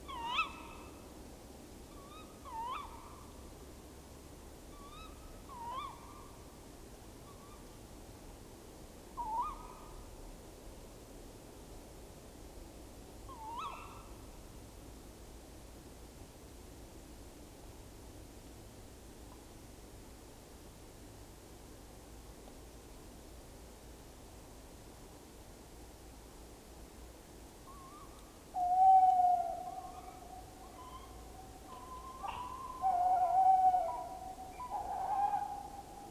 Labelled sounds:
Tawny Owl (Strix aluco)